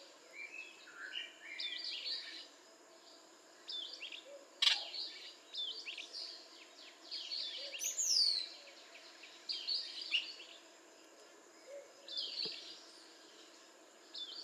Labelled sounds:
Streak-backed Oriole (Icterus pustulatus)